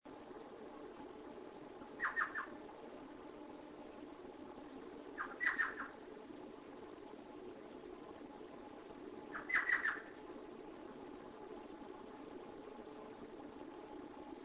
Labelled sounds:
Elf Owl (Micrathene whitneyi)
- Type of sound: call
- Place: Ventana Canyon, Pima County, Arizona, United States
- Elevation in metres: 954
- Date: 2011-03-30 02:45